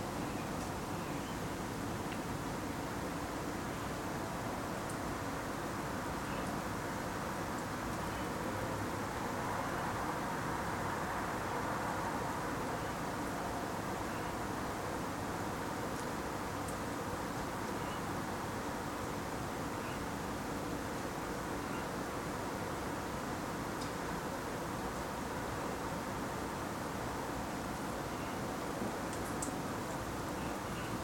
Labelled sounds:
Sandwich Tern (Thalasseus sandvicensis)
- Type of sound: nocturnal flight call